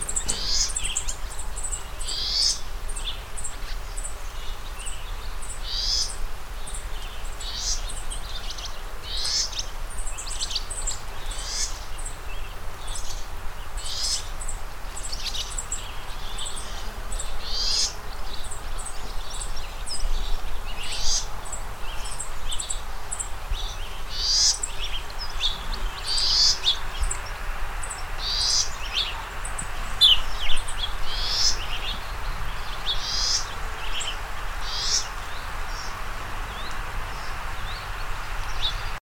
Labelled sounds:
Warbling Vireo (Vireo gilvus)
- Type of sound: adult Recorded on a Marantz PMD661 recorder using a Sennheiser ME66 microphone. playback-used:no